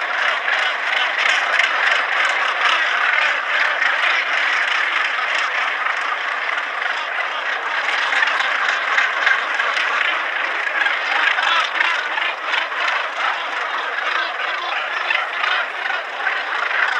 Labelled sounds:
Northern Gannet (Morus bassanus)
- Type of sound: call